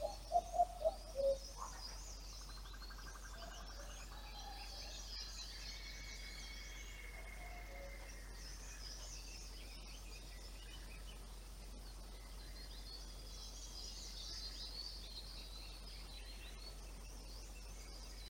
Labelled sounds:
Common Cuckoo (Cuculus canorus)